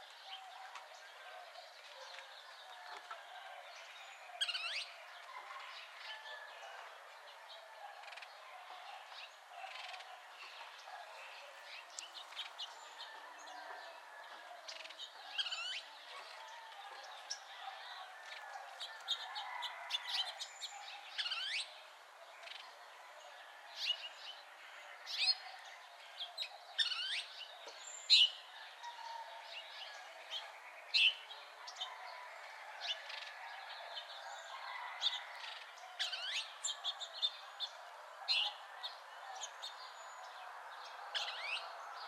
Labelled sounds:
Thick-billed Kingbird (Tyrannus crassirostris)
- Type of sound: call